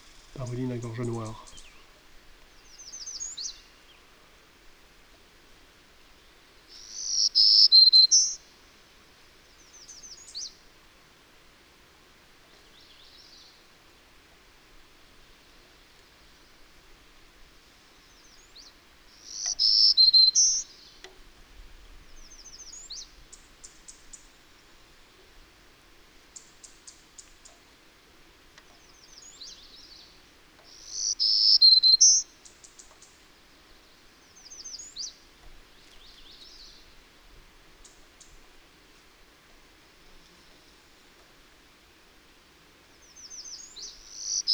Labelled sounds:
Black-throated Green Warbler (Setophaga virens)
- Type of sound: song